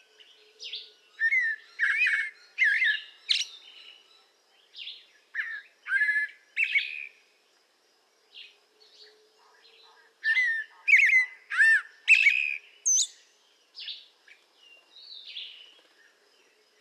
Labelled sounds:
Rufous-backed Thrush (Turdus rufopalliatus)
- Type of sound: song